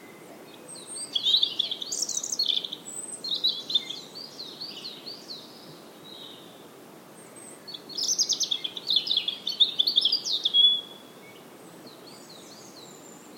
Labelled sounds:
European Robin (Erithacus rubecula)
- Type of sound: song